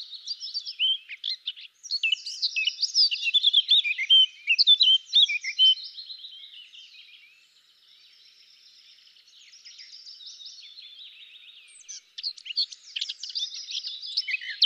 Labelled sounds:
Eurasian Blackcap (Sylvia atricapilla)
- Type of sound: song